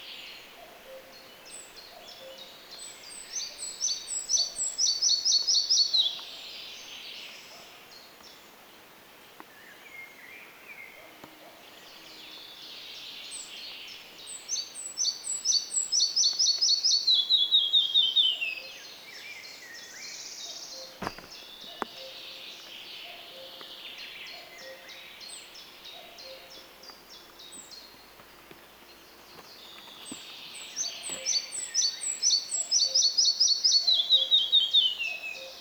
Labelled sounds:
Red-breasted Flycatcher (Ficedula parva)